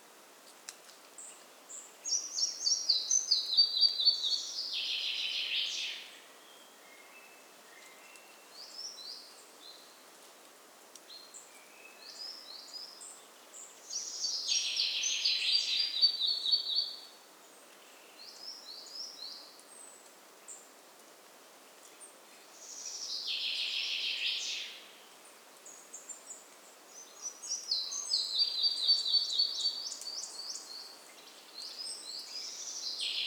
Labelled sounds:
Red-breasted Flycatcher (Ficedula parva)
- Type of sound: song